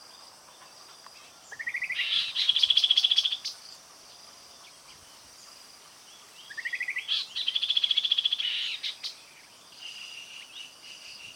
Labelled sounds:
Chestnut-capped Babbler (Timalia pileata)
- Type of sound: call
- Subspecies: dictator
- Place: Tambon Bang Kacha, Amphoe Mueang Chanthaburi, Chang Wat Chanthaburi, Thailand
- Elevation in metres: 0
- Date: 2019-08-18 10:16